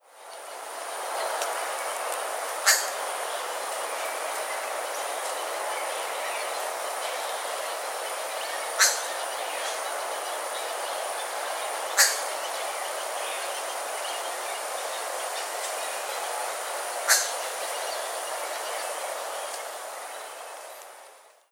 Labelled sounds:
Green Wood Hoopoe (Phoeniculus purpureus)
- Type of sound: call
- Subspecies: guineensis
- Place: Legon Botanical Garden, Accra, Ghana
- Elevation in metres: 80
- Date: 2021-11-23 10:33